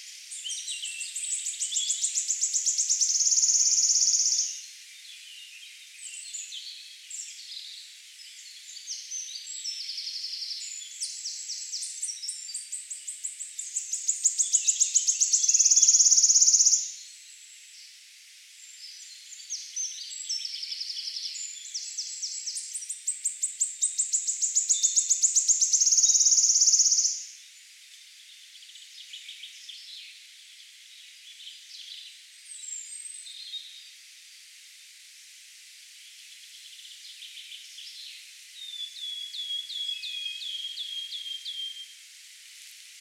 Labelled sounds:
Wood Warbler (Phylloscopus sibilatrix)
- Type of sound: song